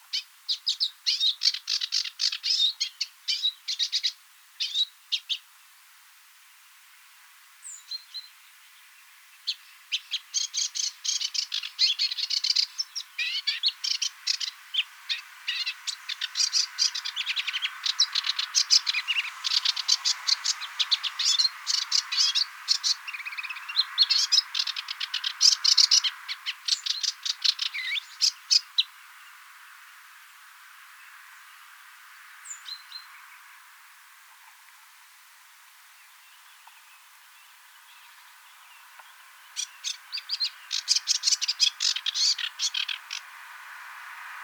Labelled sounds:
Eastern Olivaceous Warbler (Iduna pallida)
- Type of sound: song
- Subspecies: elaeica
- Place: Mtskheta-Mtianeti, Georgia
- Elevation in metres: 1000
- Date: 2019-06-02 06:30